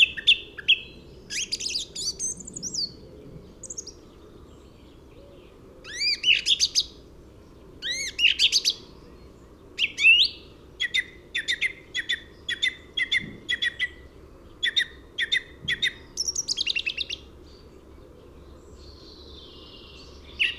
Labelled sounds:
Song Thrush (Turdus philomelos)
- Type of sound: song